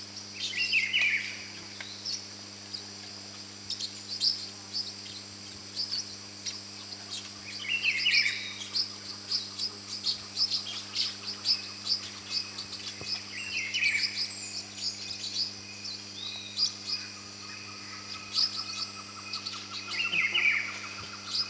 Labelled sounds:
Rufous-browed Peppershrike (Cyclarhis gujanensis)
- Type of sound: song
- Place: Cocha Cashu Biological Station, Manu National Park, Peru
- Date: 2001-09-22